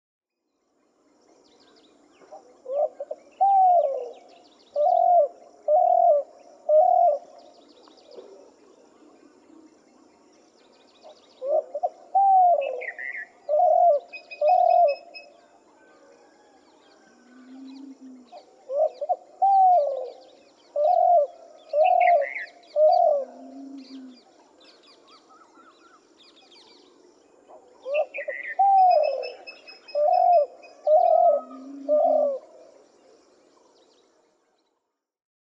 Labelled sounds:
Spotted Dove (Spilopelia chinensis)
- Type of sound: song
- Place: Tissamaharama area, Sri Lanka
- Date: 2016-03-28 7:00